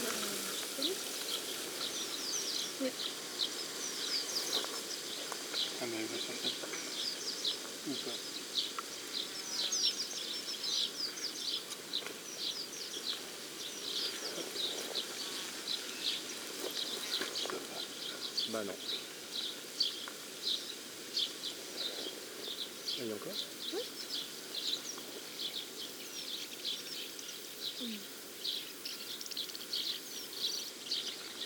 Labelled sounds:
White-crowned Penduline Tit (Remiz coronatus)
- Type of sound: call